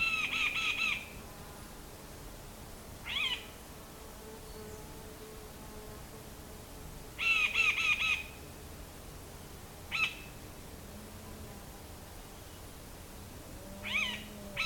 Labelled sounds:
Southern Mountain Cacique (Cacicus chrysonotus)